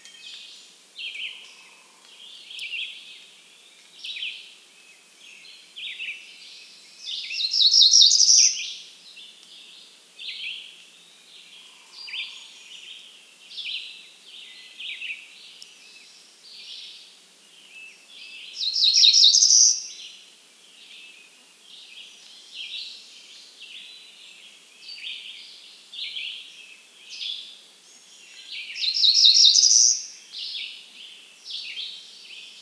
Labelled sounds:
Cerulean Warbler (Setophaga cerulea)
- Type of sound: song